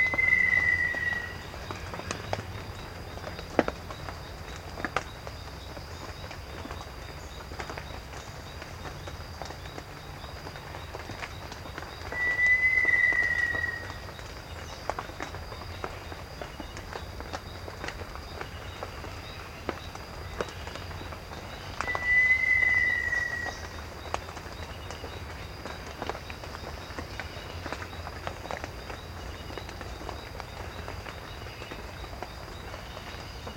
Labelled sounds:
Little Tinamou (Crypturellus soui)
- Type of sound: song